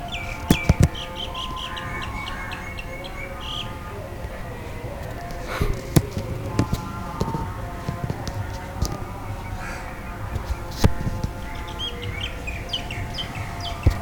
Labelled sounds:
Common Myna (Acridotheres tristis)
- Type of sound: call
- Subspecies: melanosternus
- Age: adult
- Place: Palaiyoothu, Trincomalee, Eastern Province, Sri Lanka
- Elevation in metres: 20
- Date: 2021-07-30 17:52
- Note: Started calling more complexly once its companion left it alone on the dead leafless palm trunk it was on. Calls were shorter, mellower, less often and more repetitive when the other myna was with it. Likely contact call